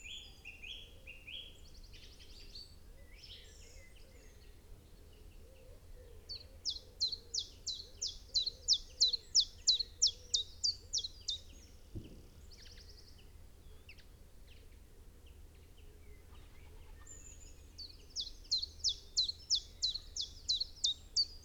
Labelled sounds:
Common Chiffchaff (Phylloscopus collybita)
- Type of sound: song